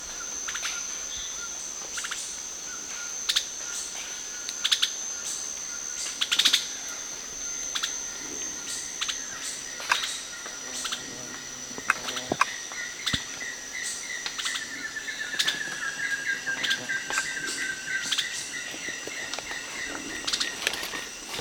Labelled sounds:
White-chinned Woodcreeper (Dendrocincla merula)
- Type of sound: call
- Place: Concessie Maderera, Nicolas Suarez, Departamento de Pando, Bolivia
- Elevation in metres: 320
- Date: 2021-10-17 17:51